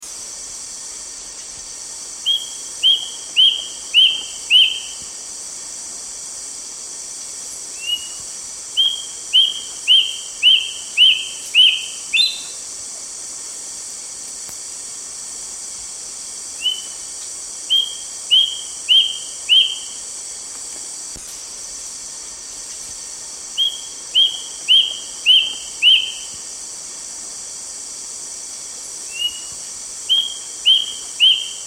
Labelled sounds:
Rusty-breasted Cuckoo (Cacomantis sepulcralis)
- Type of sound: call, song
- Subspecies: virescens
- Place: Dumoga Bone National Park, Sulawesi, Indonesia
- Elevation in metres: 1300
- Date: 1989-07-20 07:00